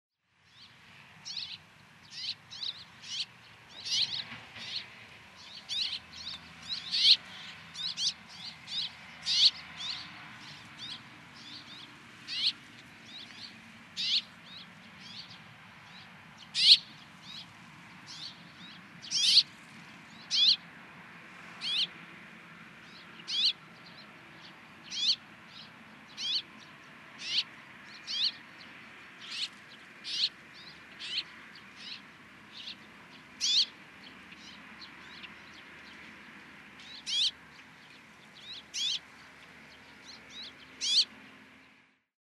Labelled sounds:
Rock Sparrow (Petronia petronia)